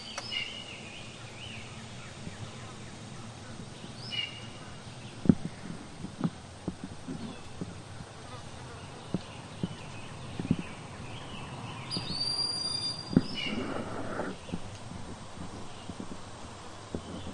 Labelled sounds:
Broad-winged Hawk (Buteo platypterus)